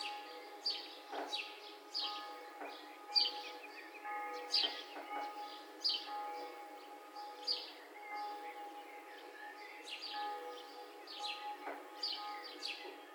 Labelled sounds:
House Sparrow (Passer domesticus)